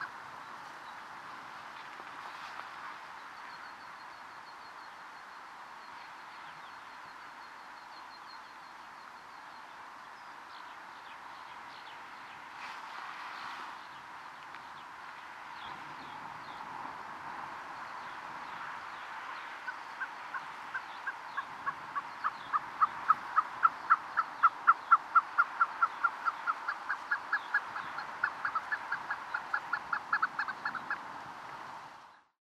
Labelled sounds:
Przevalski's Partridge (Alectoris magna)
- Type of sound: song